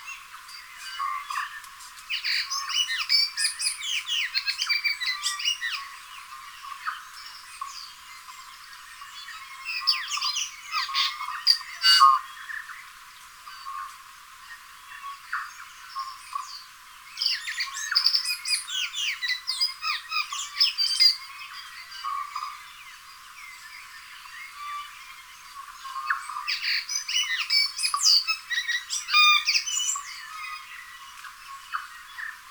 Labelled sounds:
Tui (Prosthemadera novaeseelandiae)
- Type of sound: song